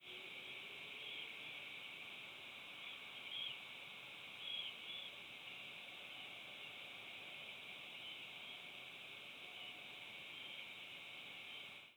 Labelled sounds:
Dunlin (Calidris alpina)
- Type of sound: flight call
- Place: Monument A Georges Brugmann (near Jette), Bruxelles, Belgium
- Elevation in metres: 40
- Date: 2018-10-18 22:07